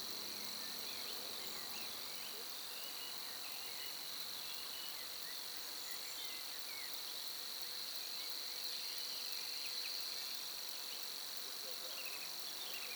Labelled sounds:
Savi's Warbler (Locustella luscinioides)